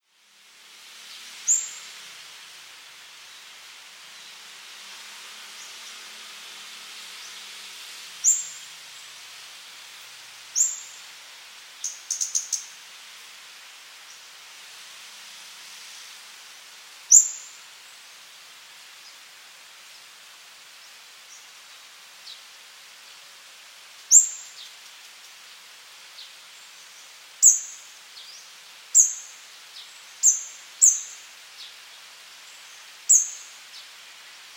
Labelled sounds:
Scarlet-backed Flowerpecker (Dicaeum cruentatum)
- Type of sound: call
- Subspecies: cruentatum
- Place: CCT Building, Phayathai Road, Ratchathewi, Bangkok, Thailand
- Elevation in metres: 10
- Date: 2024-04-30 08:45